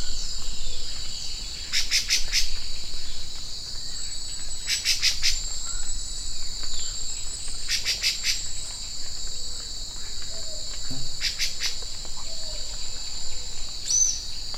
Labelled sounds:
Pale-breasted Thrush (Turdus leucomelas)
- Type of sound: call